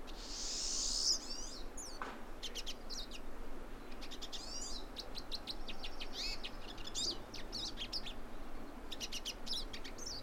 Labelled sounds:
Pine Siskin (Spinus pinus)